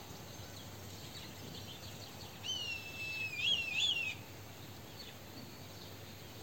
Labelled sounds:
Red Kite (Milvus milvus)
- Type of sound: song
- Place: Soto del Real, Spain
- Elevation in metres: 950
- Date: 2020-05-10 12:17